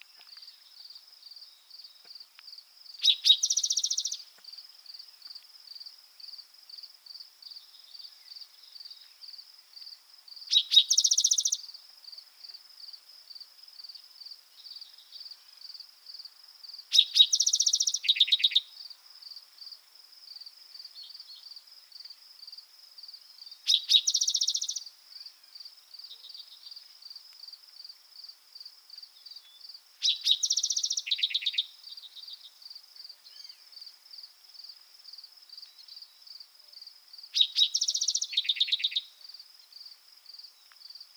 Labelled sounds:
Spotted Towhee (Pipilo maculatus)
- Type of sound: song
- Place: Spring Brook Trail, El Dorado Spgs, Boulder County, Colorado, United States
- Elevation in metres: 1800
- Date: 2016-06-30 07:18
- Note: Note aberrant songs at 17 sec., 30 sec. and 37 sec. Same individual as in XC324965. (Note interference from cricket, Gryllus pennsylvanicus, at 5.5 kHz band.)